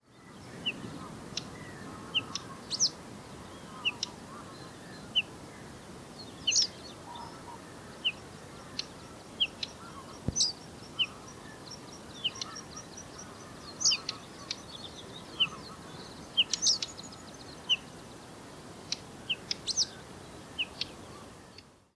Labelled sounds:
Whinchat (Saxicola rubetra)
- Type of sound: call
- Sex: male
- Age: adult
- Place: Hjälstaviken, Uppland, Sweden
- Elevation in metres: 0
- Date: 2022-06-19 12:30